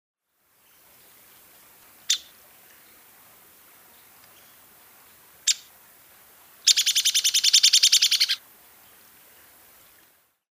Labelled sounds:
Ladder-backed Woodpecker (Dryobates scalaris)
- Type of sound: call
- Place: Patagonia Lake SP, Santa Cruz County, Arizona, United States
- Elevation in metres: 1200
- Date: 2016-12-27 12:06
- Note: "picks" and rattle